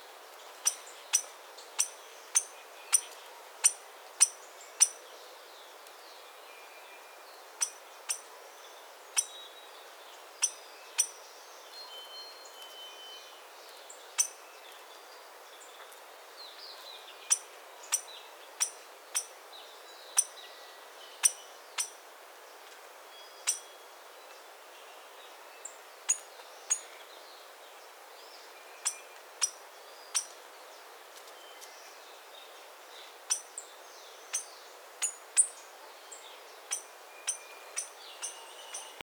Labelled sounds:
Yellow-thighed Finch (Pselliophorus tibialis)
- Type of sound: call